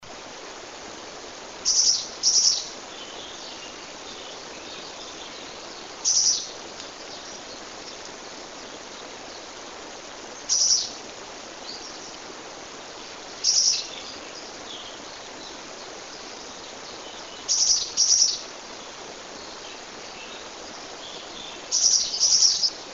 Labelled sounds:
Great Tit (Parus major)
- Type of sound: call
- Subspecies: major
- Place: Domaine du Rey, Lignairolles, France
- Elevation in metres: 225
- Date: 2008-05-17